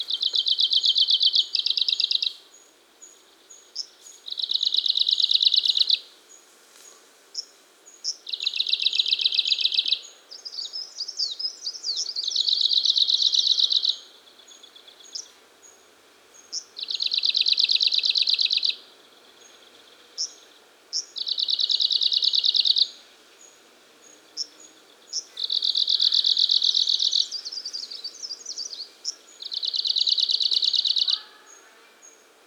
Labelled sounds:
Arctic Warbler (Phylloscopus borealis)
- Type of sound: call, song
- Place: Kabansk, Kabansky District, Buryatiya Republits, Russian Federation
- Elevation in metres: 460
- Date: 2019-06-21 05:00